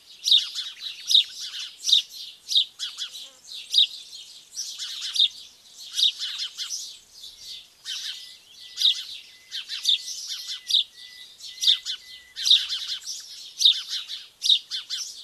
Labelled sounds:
House Sparrow (Passer domesticus)